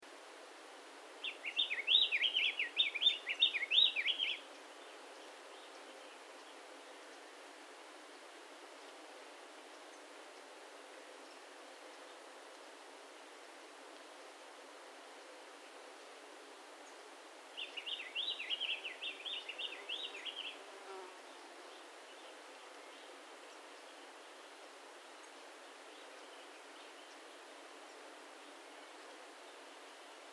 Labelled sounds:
Diademed Tanager (Stephanophorus diadematus)
- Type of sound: song
- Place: Agulhas Negras (Puesto de Avanzada), Planalto, PN Itatiaia, Rio de Janeiro, Brazil
- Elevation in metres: 2140
- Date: 2017-02-08 10:00